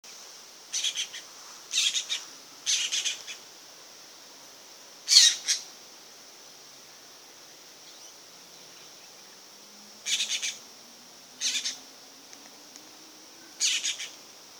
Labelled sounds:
Bushy-crested Jay (Cyanocorax melanocyaneus)
- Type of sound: call
- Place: Parque Aurora, Zambrano, Francisco Morazan, Honduras
- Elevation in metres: 1400
- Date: 2014-09-28 10:00
- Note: A juvenile's call